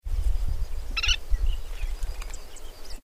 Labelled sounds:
Oriental Pratincole (Glareola maldivarum)
- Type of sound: flight call
- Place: Xingang Township, Chiayi County, Taiwan
- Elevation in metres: 10
- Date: 2013-04-24 07:10